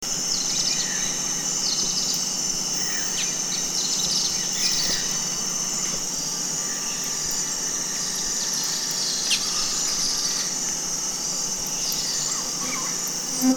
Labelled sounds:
Grey-rumped Swift (Chaetura cinereiventris)
- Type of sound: flight call
- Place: Purus River, Boca do Acre, State of Amazonas, Brazil
- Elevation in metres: 150
- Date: 2017-07-21 07:30
- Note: FCF02222 - Fonoteca Casa da Floresta